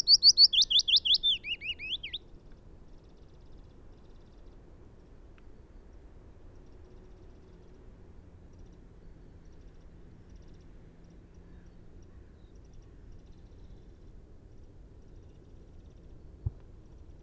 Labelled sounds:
Willow Warbler (Phylloscopus trochilus)
- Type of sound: song